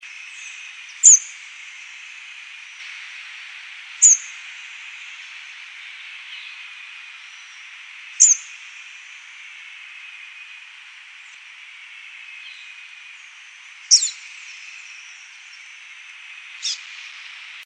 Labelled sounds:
Double-collared Seedeater (Sporophila caerulescens)
- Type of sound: call
- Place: Alarachi, Tarija, Bolivia
- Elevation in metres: 1100
- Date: 2005-02-28 17:30